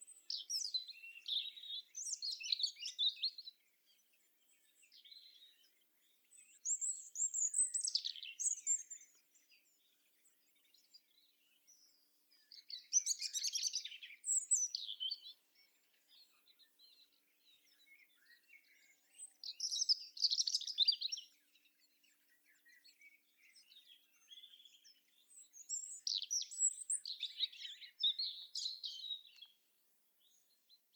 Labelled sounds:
European Robin (Erithacus rubecula)
- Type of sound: song